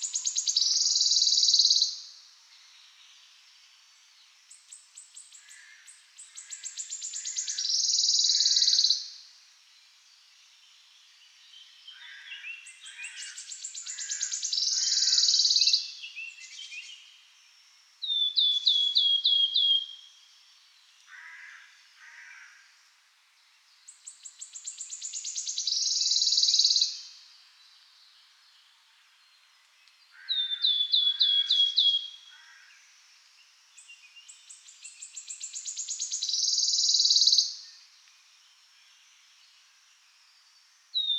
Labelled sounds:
Wood Warbler (Phylloscopus sibilatrix)
- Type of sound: song